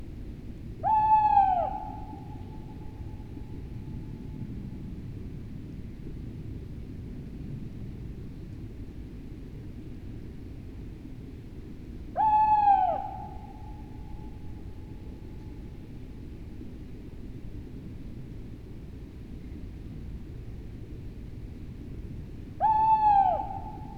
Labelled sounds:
Tawny Owl (Strix aluco)
- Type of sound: song
- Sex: male
- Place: Gavel, Rimbo, Uppland, Sweden
- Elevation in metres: 30
- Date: 2024-03-25 21:08
- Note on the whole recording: SNR 48dB(ISO/ITU)